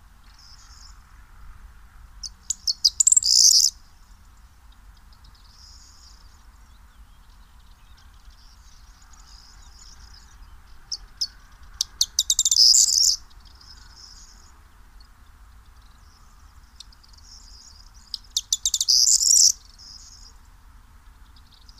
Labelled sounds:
Corn Bunting (Emberiza calandra)